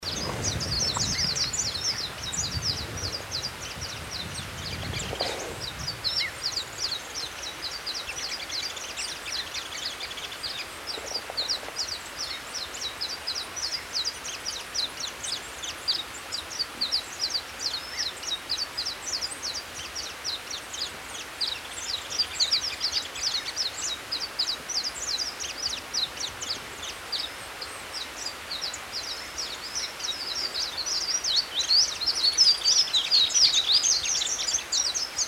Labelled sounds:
Chestnut-bellied Flowerpiercer (Diglossa gloriosissima)
- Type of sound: song
- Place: Antioquia: Páramo de Frontino, Colombia
- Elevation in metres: 3500
- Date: 2004-08-11 06:20
- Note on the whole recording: Seen well. Tape ref. B 234-247